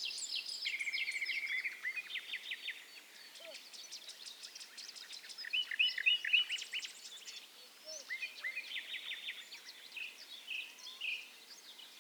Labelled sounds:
Common Nightingale (Luscinia megarhynchos)
- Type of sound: song